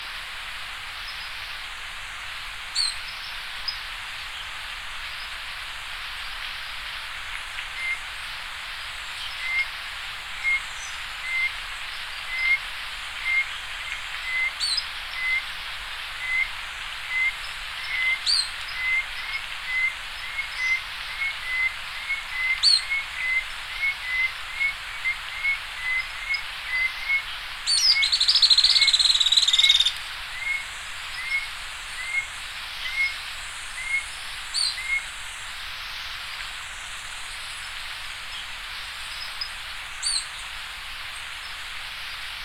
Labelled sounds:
Black-throated Thistletail (Asthenes harterti)
- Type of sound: call
- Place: Coroico road, La Paz, Bolivia
- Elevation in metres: 1500
- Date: 1994-12-28 08:00
- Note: ID certainty 100%. (Archiv. tape 26 side B track 57 seq. A)